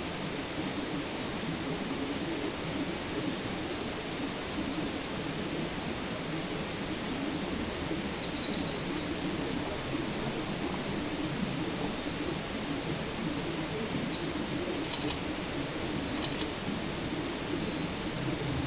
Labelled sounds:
Tablas Fantail (Rhipidura sauli)
- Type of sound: masl call